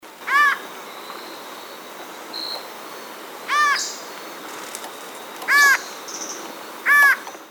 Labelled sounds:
Variable Antshrike (Thamnophilus caerulescens)
- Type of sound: call
- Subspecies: caerulescens
- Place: Boa Nova, BA - wet forest, Brazil
- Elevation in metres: 825
- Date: 2002-07-23 14:58
- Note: Call C. Classification as in our DVD-ROM 'Birds of Brazil' Secondary growth near humid forest